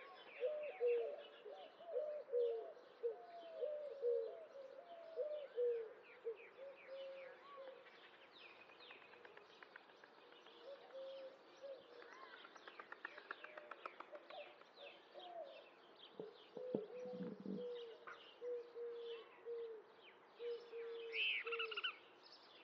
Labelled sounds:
Eurasian Collared Dove (Streptopelia decaocto)